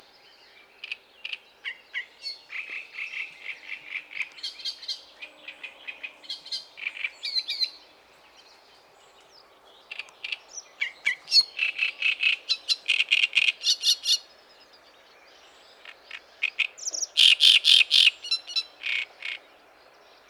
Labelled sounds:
Great Reed Warbler (Acrocephalus arundinaceus)
- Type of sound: song
- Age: adult
- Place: Hersfeld-Rotenburg (near Wildeck), Kassel, Hessen, Germany
- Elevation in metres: 220
- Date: 2022-06-02 08:00